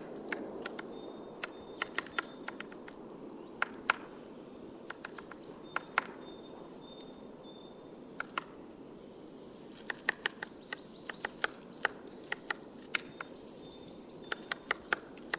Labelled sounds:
White-backed Woodpecker (Dendrocopos leucotos)
- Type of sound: feeding